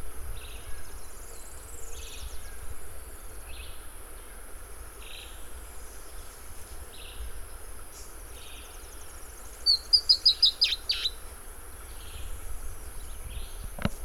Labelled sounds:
Bertoni's Antbird (Drymophila rubricollis)
- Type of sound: song